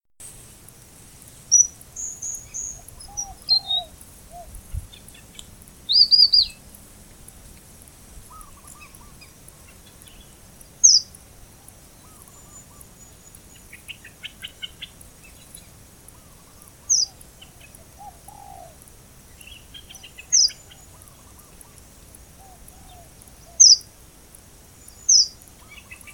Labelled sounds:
Red Avadavat (Amandava amandava)
- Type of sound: call
- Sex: male
- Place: Tambon Ban Pao, Amphoe Mueang Lampang, Chang Wat Lampang, Thailand
- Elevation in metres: 240
- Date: 2019-11-30 09:00